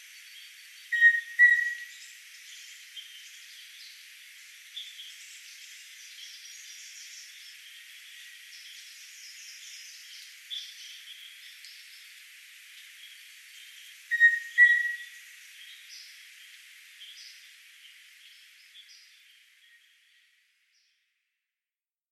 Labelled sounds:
Rufous-breasted Antthrush (Formicarius rufipectus)
- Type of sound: song